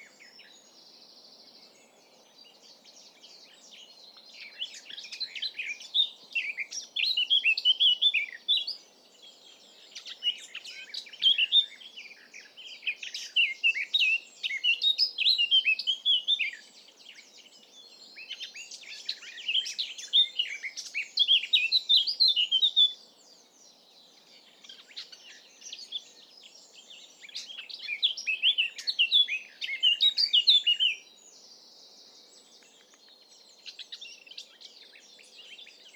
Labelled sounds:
Eurasian Blackcap (Sylvia atricapilla)
- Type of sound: song